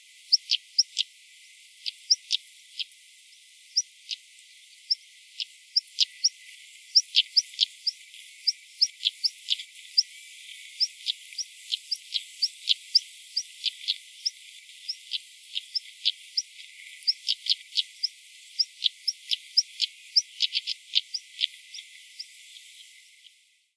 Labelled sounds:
European Stonechat (Saxicola rubicola)
- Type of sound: alarm call